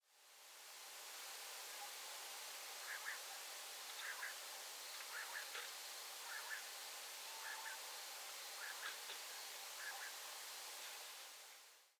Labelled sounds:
Common Quail (Coturnix coturnix)
- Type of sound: nocturnal flight call
- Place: Tarnos, Landes, Nouvelle-Aquitaine, France
- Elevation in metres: 40
- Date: 2020-05-22 02:18
- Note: Filters used : high pass filter : 1500 kHz - 12 dB, amplify : 15dB, fade in, fade out